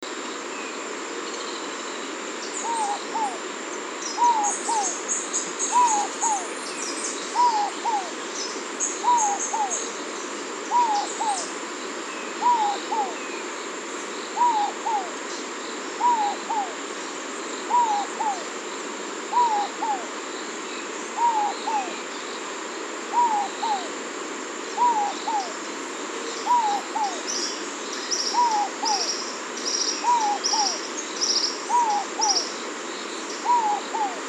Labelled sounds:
Inca Dove (Columbina inca)
- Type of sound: song
- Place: Puntarenas, Costa Rica
- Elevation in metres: 20
- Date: 1997-12-05